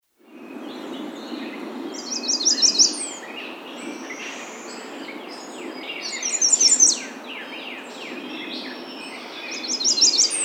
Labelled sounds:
American Redstart (Setophaga ruticilla)
- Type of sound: song
- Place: W Lancaster, Lancaster Co., Pennsylvania, United States
- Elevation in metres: 90
- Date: 2017-05-10 09:30
- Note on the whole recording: Natural "random select" song from an adult male perched about 5m up in ash in disturbed broadleaf woodland